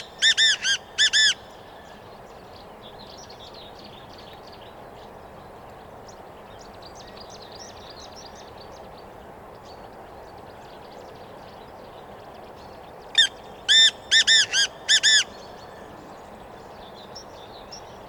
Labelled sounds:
Black Francolin (Francolinus francolinus)
- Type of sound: song